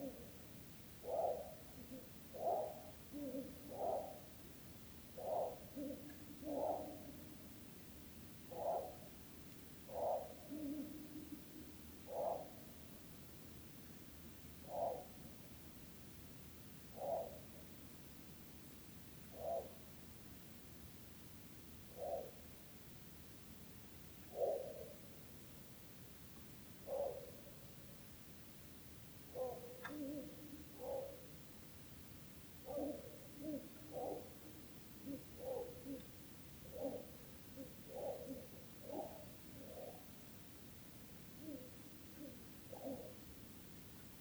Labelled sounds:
Ural Owl (Strix uralensis)
- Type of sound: song